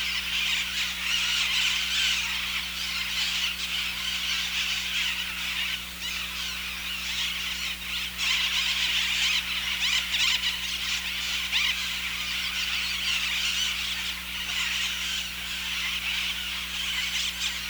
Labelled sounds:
Blue-crowned Parakeet (Thectocercus acuticaudatus)
- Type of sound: flight call